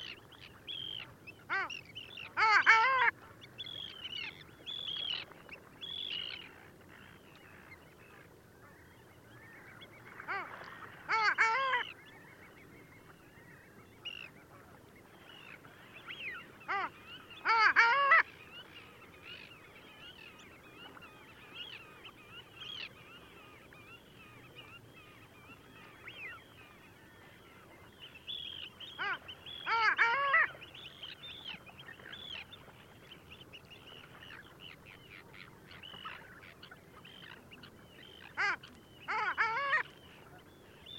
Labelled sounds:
Long-tailed Duck (Clangula hyemalis)
- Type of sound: song